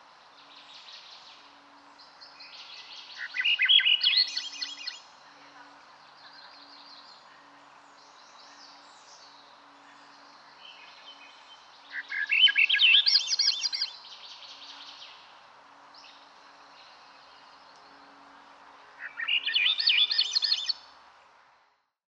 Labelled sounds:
Swainson's Thrush (Catharus ustulatus)
- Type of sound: song